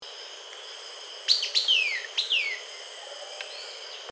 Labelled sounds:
Flame-crested Manakin (Heterocercus linteatus)
- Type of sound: call
- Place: Cristalino Jungle Lodge, MT, Brazil
- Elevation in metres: 250
- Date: 2009-10-07 08:50
- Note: calls from a male immediately after an agressive encounter with another male